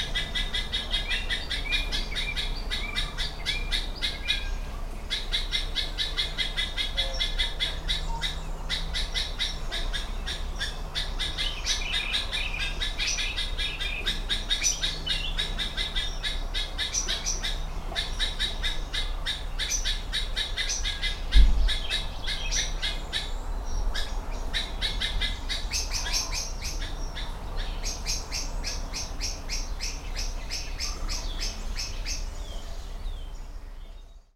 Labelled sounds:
New Zealand Bellbird (Anthornis melanura)
- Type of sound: alarm call